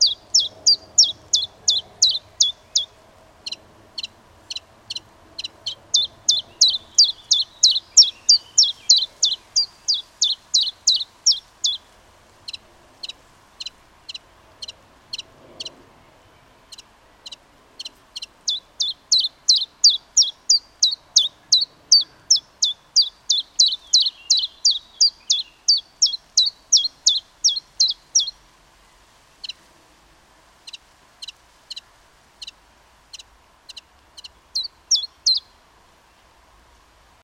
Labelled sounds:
Common Chiffchaff (Phylloscopus collybita)
- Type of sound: song